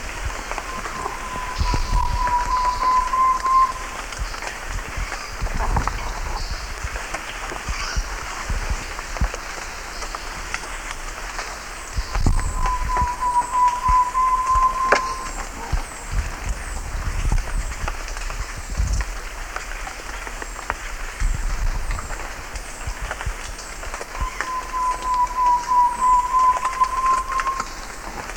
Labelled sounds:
Tepui Antpitta (Myrmothera simplex)
- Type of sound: song
- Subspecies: simplex
- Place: La Escalera, Sierra de Lema, Bolívar, Venezuela
- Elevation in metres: 1300
- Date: 1994-07-13